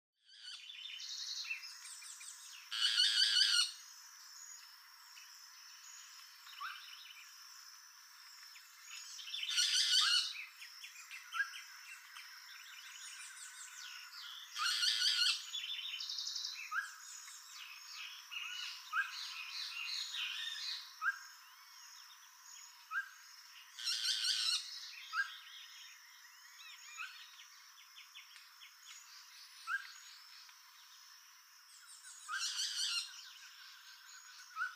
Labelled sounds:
Boat-billed Flycatcher (Megarynchus pitangua)
- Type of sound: song
- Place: Guatemala - Kourou, French Guiana
- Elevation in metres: 0
- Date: 2010-06-12 06:58
- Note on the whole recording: 2 recordings of the same bird put together